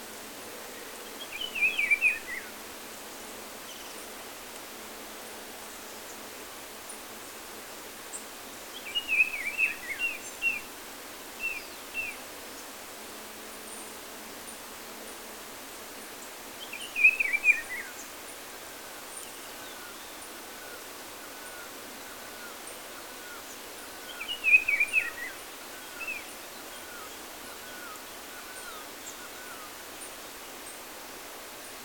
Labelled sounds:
Black-billed Peppershrike (Cyclarhis nigrirostris)
- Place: Moravia (Aranzazu, Caldas), Colombia
- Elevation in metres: 2800
- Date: 2024-03-01 09:45